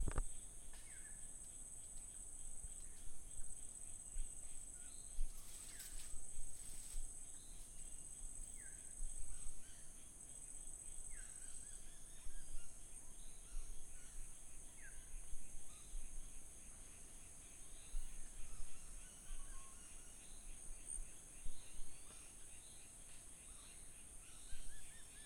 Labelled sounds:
Lemon-spectacled Tanager (Chlorothraupis olivacea)
- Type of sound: call
- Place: El Valle-Utría National Park Trail, Colombia
- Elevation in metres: 100
- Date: 2017-03-29 10:15